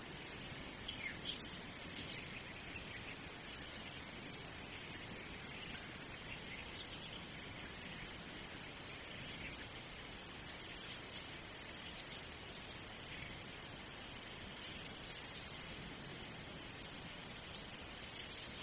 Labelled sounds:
Crimson Sunbird (Aethopyga siparaja)
- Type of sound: call, song
- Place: Way Kambas NP, Lampung, Sumatra, Indonesia
- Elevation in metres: 30
- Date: 2015-03-07 17:00